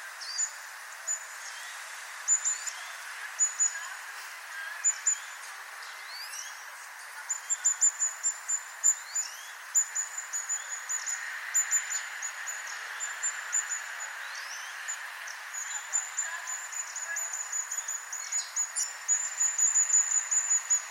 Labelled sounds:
Common Firecrest (Regulus ignicapilla)
- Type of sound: call